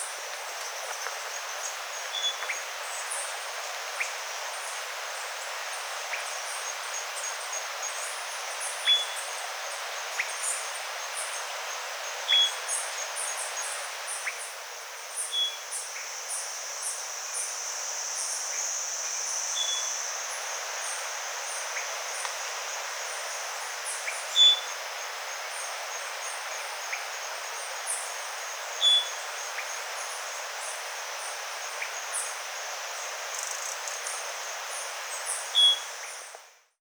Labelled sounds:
Fiery-capped Manakin (Machaeropterus pyrocephalus)
- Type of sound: song